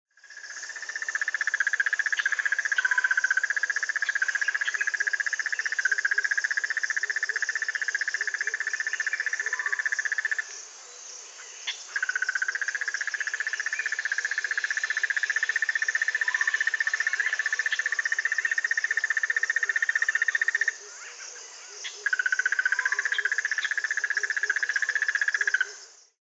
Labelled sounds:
Crested Barbet (Trachyphonus vaillantii)
- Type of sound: song
- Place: Shakawe River Lodge area, Botswana
- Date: 2016-11-20 18:00